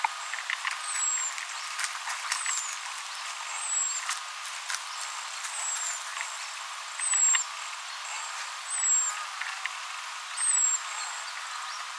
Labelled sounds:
European Robin (Erithacus rubecula)
- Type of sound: alarm call
- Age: adult
- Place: Ervedal, Avis, Portalegre, Portugal
- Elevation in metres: 200
- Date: 2023-11-20 09:00
- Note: Editing: High-pass filter. Captured from video